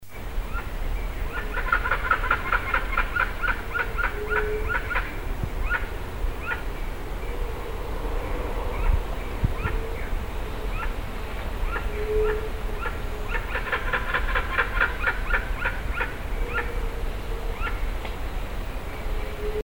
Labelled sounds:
Band-tailed Guan (Penelope argyrotis)
- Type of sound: Call
- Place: Reserva Los Besotes_Vereda Los Besotes (Cerro Los Besotes), municipio Valledupar, Cesar, Colombia
- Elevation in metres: 470
- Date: 2001-05-22 16:00